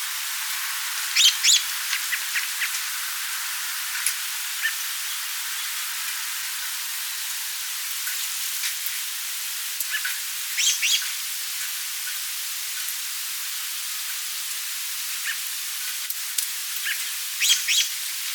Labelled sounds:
American Robin (Turdus migratorius)
- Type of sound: call
- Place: Fort Collins, Larimer County, Colorado, United States
- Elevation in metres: 1600
- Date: 2016-01-10 10:30
- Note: Two call types. Residential neighborhood. Recording edited for clarity